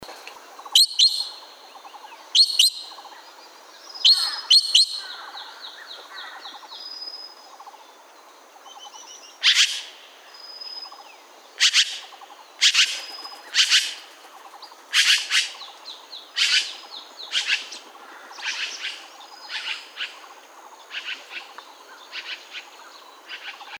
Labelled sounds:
Taiwan Blue Magpie (Urocissa caerulea)
- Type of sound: call
- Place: Aowanda, Nantou County, Taiwan
- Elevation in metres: 1300
- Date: 2014-05-01 11:06